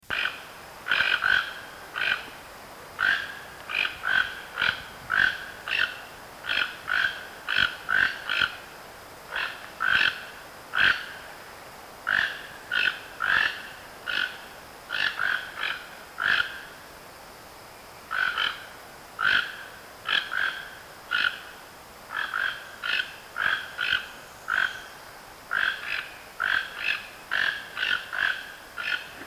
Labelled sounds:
Toco Toucan (Ramphastos toco)
- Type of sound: call
- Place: Misiones; Parque Nacional Iguazu, Argentina
- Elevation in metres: 190
- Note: Previously published on AVoCet as AV8023. Certainty: 100%. ID determined by: not specifically indicated; recordist normally sees birds recorded and indicates if any question. GPS: Google Earth